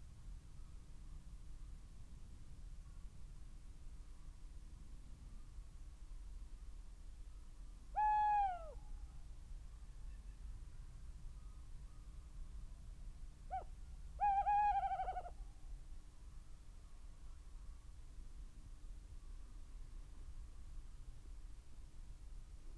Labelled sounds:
Tawny Owl (Strix aluco)
- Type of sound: call